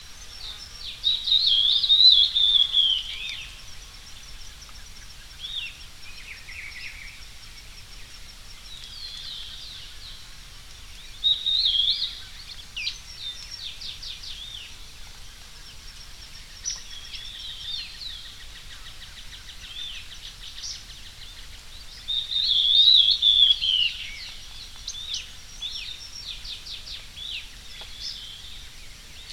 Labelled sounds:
Stripe-backed Antbird (Myrmorchilus strigilatus)
- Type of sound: song
- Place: Boa Nova dry area, Bahia, Brazil
- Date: 2004-02-04 06:30
- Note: ID certainty 100%. (Archiv. tape 306 side B track 26 seq. A)